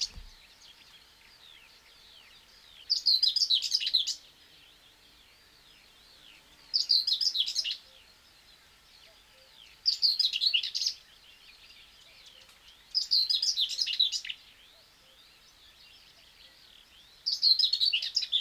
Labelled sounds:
Common Whitethroat (Curruca communis)